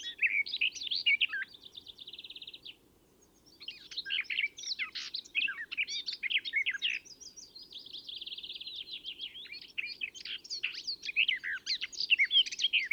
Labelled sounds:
Garden Warbler (Sylvia borin)
- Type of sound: song